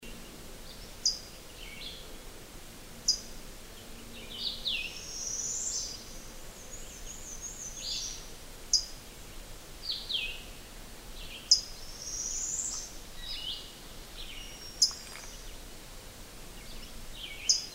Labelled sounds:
Hooded Warbler (Setophaga citrina)
- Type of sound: call
- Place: White Oak Sinks, Great Smoky Mountains National Park, Tennessee, United States
- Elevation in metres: 500
- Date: 2011-05-25